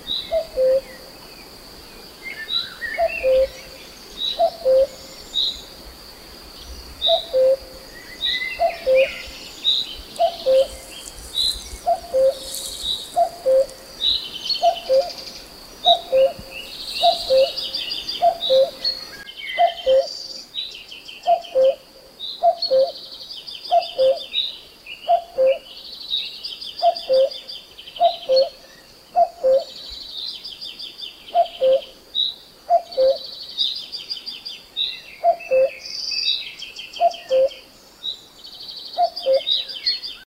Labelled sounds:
Common Cuckoo (Cuculus canorus)
- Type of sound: song